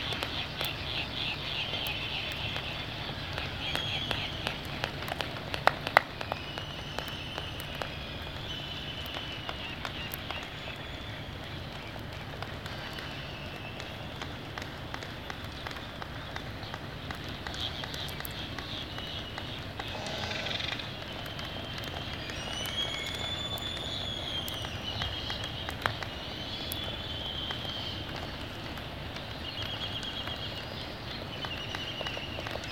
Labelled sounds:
Laysan Albatross (Phoebastria immutabilis)